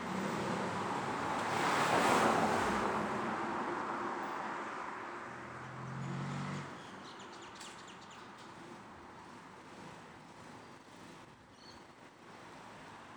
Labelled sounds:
Common Myna (Acridotheres tristis)
- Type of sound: song